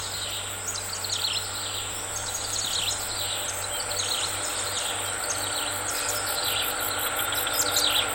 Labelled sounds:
Yellow-bellied Prinia (Prinia flaviventris)
- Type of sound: song
- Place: Tabin Wildlife Preserve, Lahad Datu, Sabah, Malaysia
- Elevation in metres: 280
- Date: 2013-08-24 13:00